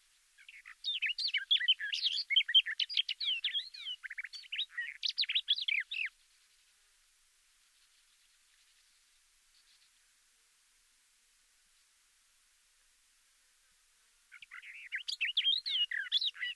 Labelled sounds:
Barred Warbler (Curruca nisoria)
- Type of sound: song